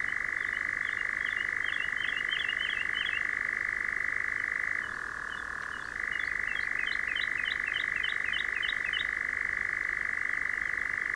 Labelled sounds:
European Nightjar (Caprimulgus europaeus)
- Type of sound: song